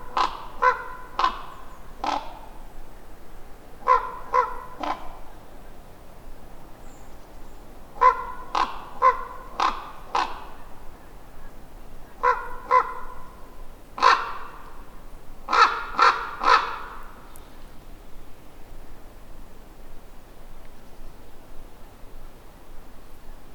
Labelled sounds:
Northern Raven (Corvus corax)
- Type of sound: call